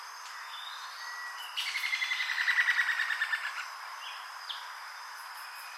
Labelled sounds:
Black-banded Woodcreeper (Dendrocolaptes picumnus)
- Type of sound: call
- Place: Jardin Botanico Santa Cruz, Bolivia
- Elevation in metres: 400
- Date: 2015-05-02 07:30